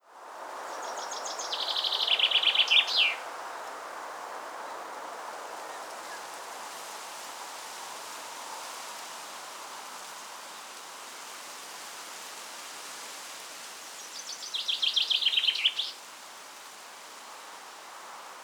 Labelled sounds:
Common Chaffinch (Fringilla coelebs)
- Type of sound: song
- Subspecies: coelebs
- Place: Saint-Vallier-de-Thiey, Alpes-Maritimes, Provence-Alpes-Côte d'Azur, France
- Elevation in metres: 650
- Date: 2016-05-26 18:15